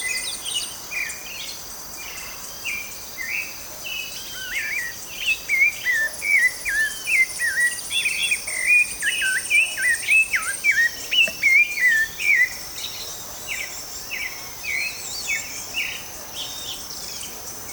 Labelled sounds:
Rufous-bellied Thrush (Turdus rufiventris)
- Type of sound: song